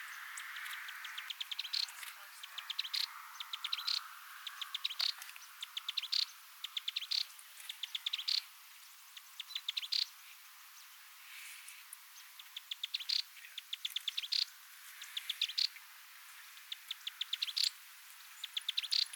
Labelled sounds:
Rufous-sided Pygmy Tyrant (Euscarthmus rufomarginatus)
- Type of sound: call
- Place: W of Mucuge, Bahia, Brazil
- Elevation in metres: 1000
- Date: 2022-03-25 06:50